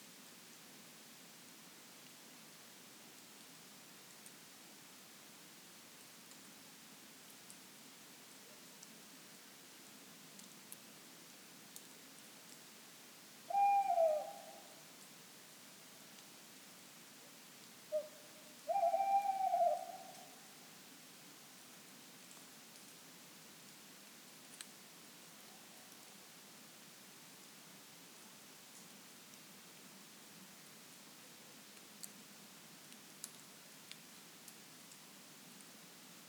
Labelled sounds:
Tawny Owl (Strix aluco)
- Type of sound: song